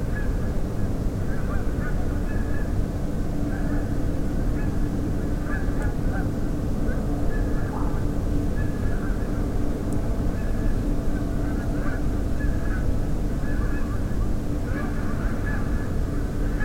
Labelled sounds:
Canada Goose (Branta canadensis)
- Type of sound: nocturnal flight call